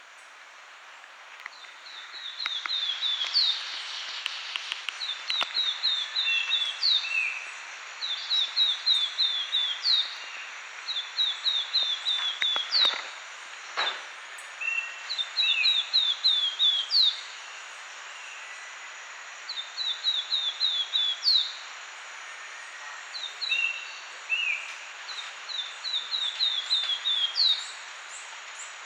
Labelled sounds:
Buff-rumped Warbler (Myiothlypis fulvicauda)
- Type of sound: song
- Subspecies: semicervina
- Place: San Francisco, Antioquia (Reserva Río Claro), Colombia
- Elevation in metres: 320
- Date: 2019-12-04 05:50